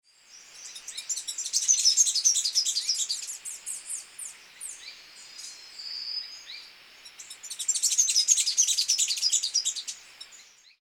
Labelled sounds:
Black-eared Hemispingus (Sphenopsis melanotis)
- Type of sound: song
- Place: Cock-of-the-Rock Lodge, San Pedro, Pilcopata Road, Dpto. Cusco, Peru
- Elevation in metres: 1400
- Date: 2016-12-25